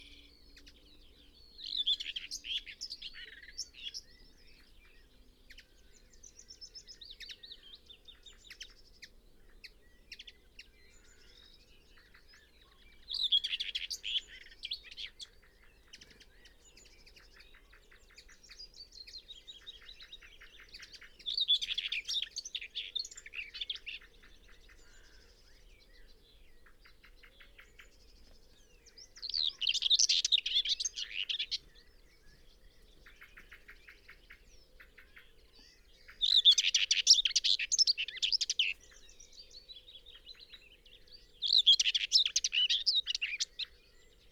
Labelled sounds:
Common Whitethroat (Curruca communis)
- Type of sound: song
- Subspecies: communis
- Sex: male
- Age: adult
- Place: Ryedale District (near Helperthorpe), North Yorkshire, England, United Kingdom
- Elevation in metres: 80
- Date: 2020-04-29 05:50
- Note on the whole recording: Whitethroat song ... dpa 4060s in a parabolic to MixPre3 ... not edited ... background noise